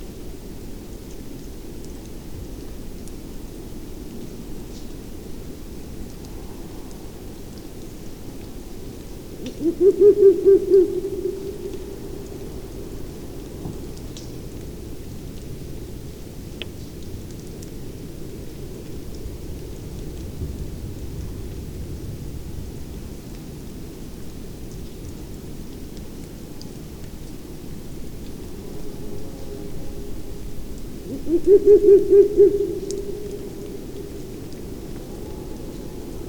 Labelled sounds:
Ural Owl (Strix uralensis)
- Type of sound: alarm call